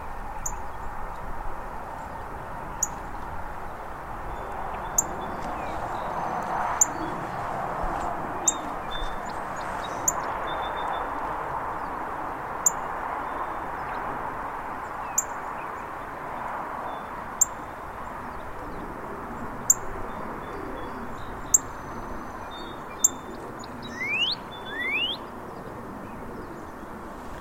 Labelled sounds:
Northern Cardinal (Cardinalis cardinalis)
- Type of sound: call